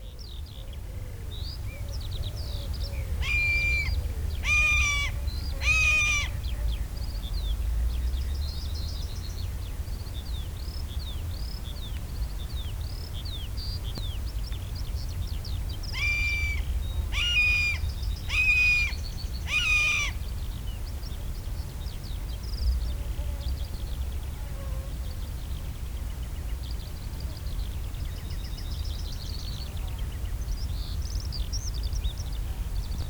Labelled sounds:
Common Buzzard (Buteo buteo)
- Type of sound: begging call, call
- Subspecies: buteo
- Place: Cornelly, Péron, Ain, France
- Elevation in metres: 460
- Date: 2013-08-05 10:00
- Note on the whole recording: Juvenile begging while perched on an oak tree, then calling (2:12) and taking off (2:57)